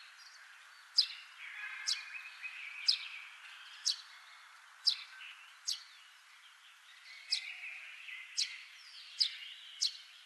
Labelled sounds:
Eurasian Tree Sparrow (Passer montanus)